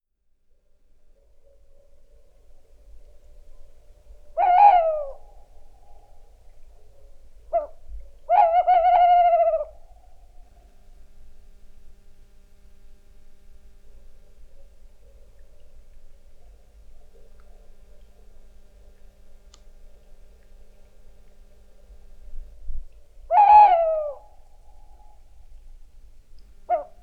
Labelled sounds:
Tawny Owl (Strix aluco)
- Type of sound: song
- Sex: male
- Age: adult
- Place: La Roche-l'Abeille, Haute-Vienne, Nouvelle-Aquitaine, France
- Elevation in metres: 460
- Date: 2018-12-26 23:10